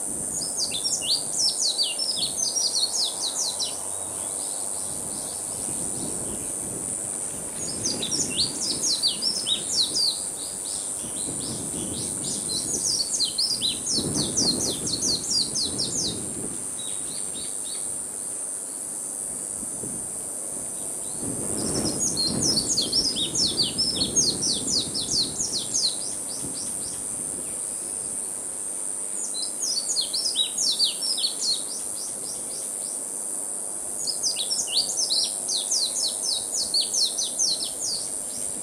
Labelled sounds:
Lowland White-eye (Zosterops meyeni)
- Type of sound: song